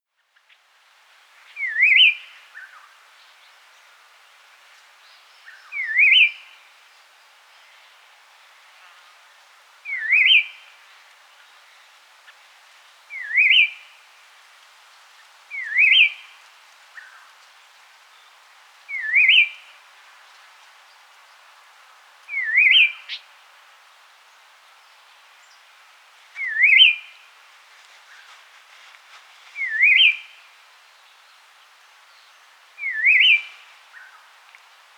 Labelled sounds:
Chestnut-crowned Laughingthrush (Trochalopteron erythrocephalum)
- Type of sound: song
- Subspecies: kali
- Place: Kakani, Sindhupalchok, Bagmati Province, Nepal
- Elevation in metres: 2000
- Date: 2023-03-30 14:22